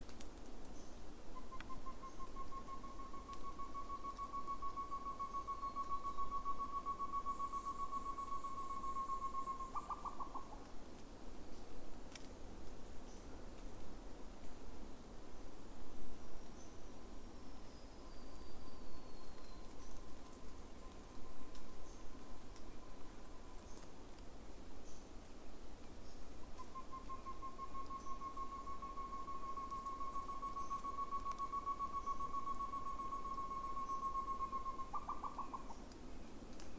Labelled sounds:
Short-tailed Antthrush (Chamaeza campanisona)
- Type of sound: song
- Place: Sao Francisco de Paula National Forest, Brazil
- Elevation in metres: 900
- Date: 2015-05-31 08:00